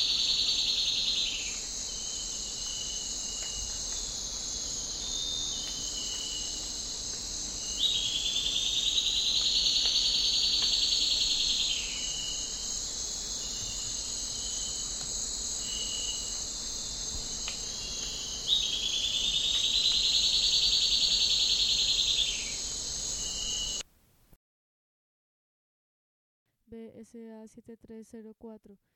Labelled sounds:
Silvered Antbird (Sclateria naevia)